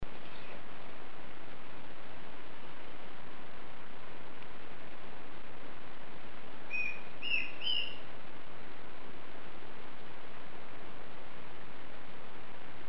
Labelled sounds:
Cundinamarca Antpitta (Grallaria kaestneri)
- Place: FARALLON DE MEDINA, Colombia
- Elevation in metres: 2000
- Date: 2008-03-21 08:00